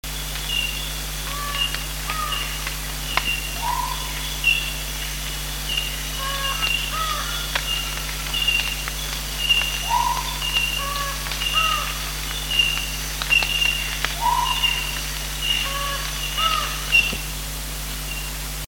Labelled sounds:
Lined Forest Falcon (Micrastur gilvicollis)
- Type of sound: song
- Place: Paucarillo, rio Orosa, Loreto, Peru
- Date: 1996-08-10